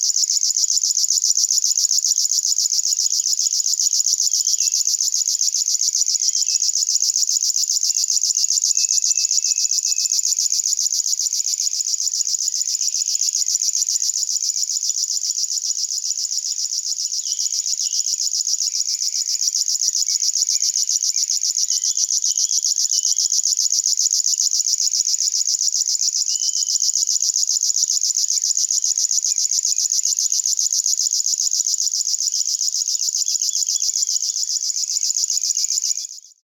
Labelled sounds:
River Warbler (Locustella fluviatilis)
- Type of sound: song